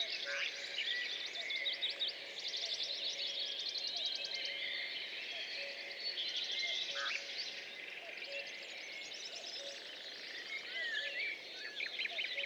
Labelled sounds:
European Nightjar (Caprimulgus europaeus)
- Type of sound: flight call
- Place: Forêt Domaniale des Trois Pignons (near Arbonne-la-Forêt), Seine-et-Marne, Île-de-France, France
- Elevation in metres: 70
- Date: 2020-05-12 06:00